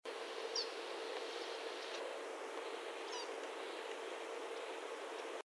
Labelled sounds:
Least Grebe (Tachybaptus dominicus)
- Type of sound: call
- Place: Sabal Palm Sanctuary, Brownsville, Texas, United States
- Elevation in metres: 5
- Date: 1988-02-14
- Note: Natural vocalizations from adult